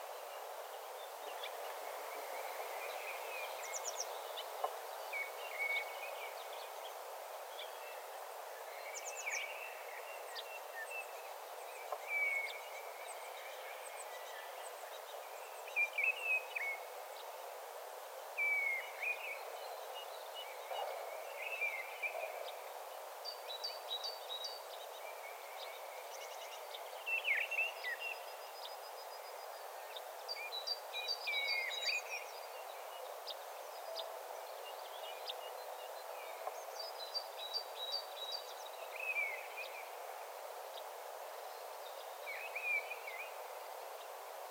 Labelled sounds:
Great Tit (Parus major)
- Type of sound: song